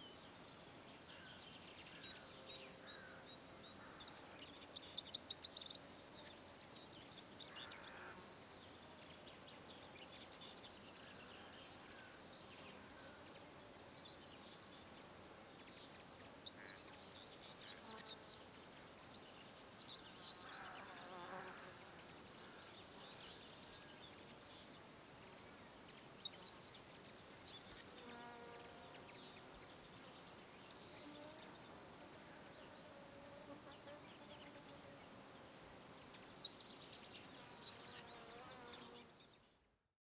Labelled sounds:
Corn Bunting (Emberiza calandra)
- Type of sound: song